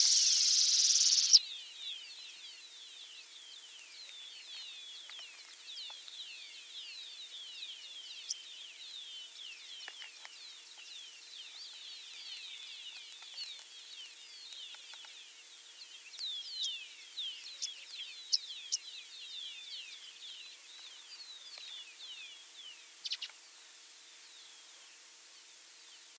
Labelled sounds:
Peruvian Pipit (Anthus peruvianus)